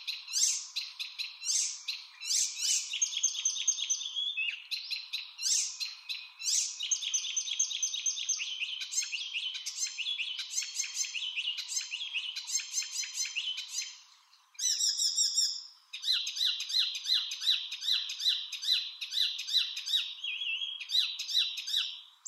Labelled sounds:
Icterine Warbler (Hippolais icterina)
- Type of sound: song